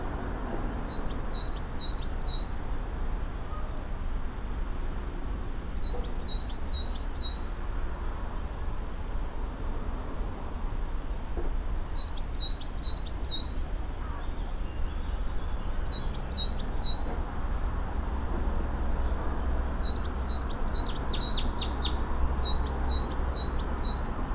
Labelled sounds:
Coal Tit (Periparus ater)
- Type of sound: song
- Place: Trento, Trentino, Trentino-Alto Adige, Italy
- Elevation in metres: 600
- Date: 2020-04-17 10:45